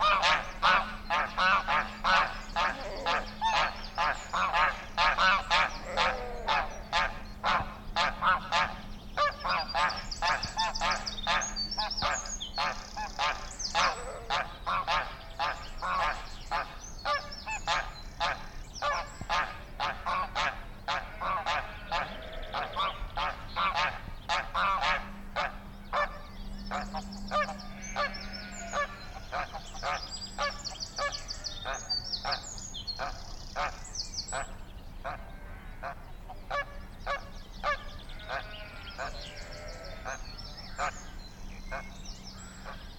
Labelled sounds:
Greylag Goose (Anser anser)
- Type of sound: call